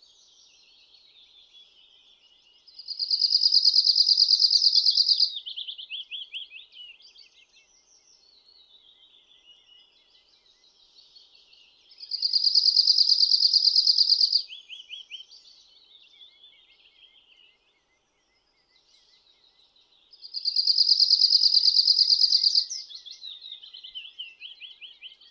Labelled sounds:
Arctic Warbler (Phylloscopus borealis)
- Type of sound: song